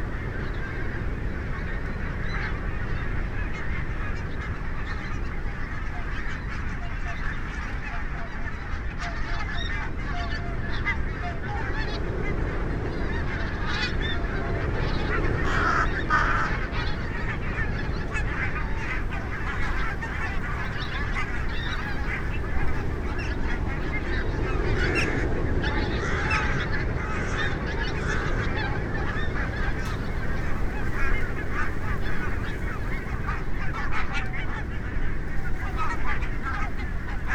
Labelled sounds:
Barnacle Goose (Branta leucopsis)